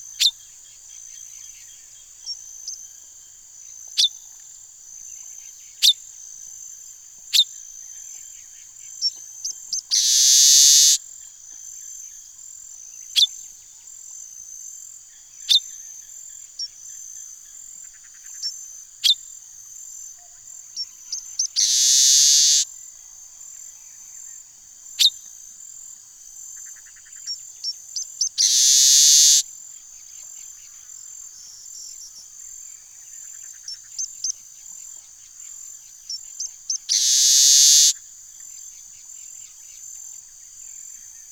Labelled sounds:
Red-breasted Blackbird (Leistes militaris)